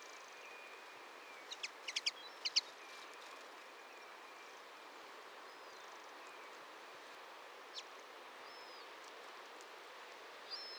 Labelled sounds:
Common Linnet (Linaria cannabina)